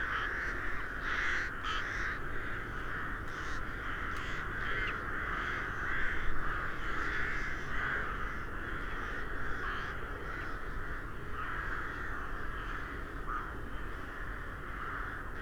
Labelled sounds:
Rook (Corvus frugilegus)
- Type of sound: call, flight call
- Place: Ryedale District (near West Heslerton), North Yorkshire, England, United Kingdom
- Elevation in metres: 170
- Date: 2018-02-14 07:25